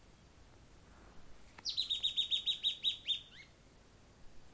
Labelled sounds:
Lesser Woodcreeper (Xiphorhynchus fuscus)
- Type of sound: song
- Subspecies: fuscus
- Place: Alto da Posse, Teresópolis, Rio de Janeiro, Brazil
- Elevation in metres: 1300
- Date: 2016-03-25 10:30